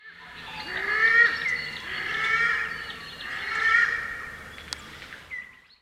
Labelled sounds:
Maned Duck (Chenonetta jubata)
- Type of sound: call
- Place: Capertee National Park, NSW, Australia
- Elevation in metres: 440
- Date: 2015-08-21 09:00